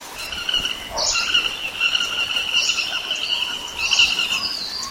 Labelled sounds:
Crimson-backed Flameback (Chrysocolaptes stricklandi)
- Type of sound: call, flight call
- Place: Kandy, Sri Lanka
- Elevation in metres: 600
- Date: 2014-12-11 07:00